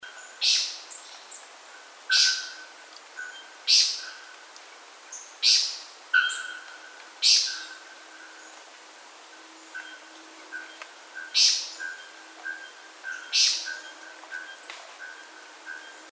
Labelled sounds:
Pale-browed Treehunter (Cichlocolaptes leucophrus)
- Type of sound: call
- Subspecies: holti
- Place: Reserva Volta Velha, Itapoá, SC, Brazil
- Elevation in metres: 5
- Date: 2008-08-08 11:37